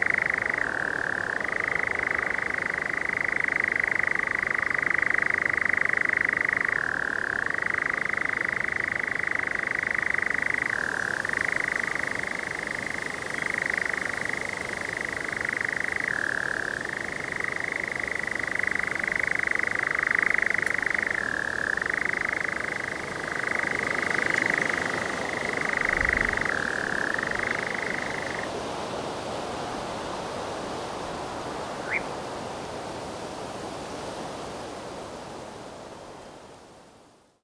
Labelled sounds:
European Nightjar (Caprimulgus europaeus)